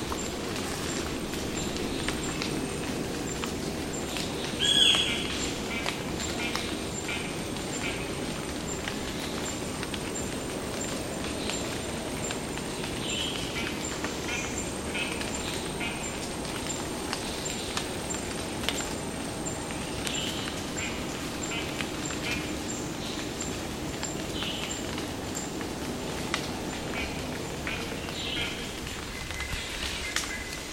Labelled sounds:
Banded Woodpecker (Chrysophlegma miniaceum)
- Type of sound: call